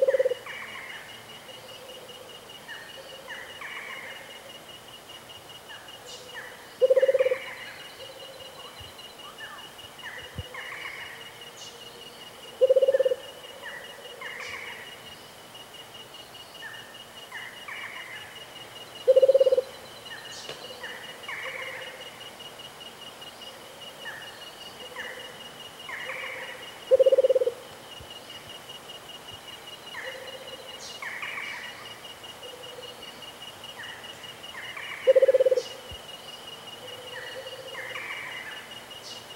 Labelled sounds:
Rufous-capped Motmot (Baryphthengus ruficapillus)
- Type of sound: song